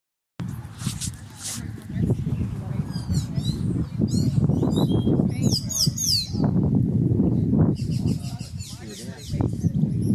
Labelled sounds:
Carib Grackle (Quiscalus lugubris)
- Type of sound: call, song
- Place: Ashton Lagoon, Union Island, Grenadines, St Vincent & Grenadines
- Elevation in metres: 2
- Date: 2018-05-29 09:00
- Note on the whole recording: Song amplified and filtered. Males singing Recorded with a Huaweii Mate 10 lite cellphone